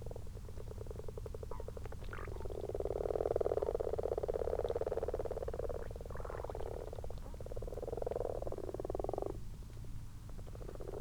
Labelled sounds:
Common Frog (Rana temporaria)
- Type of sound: advertisement call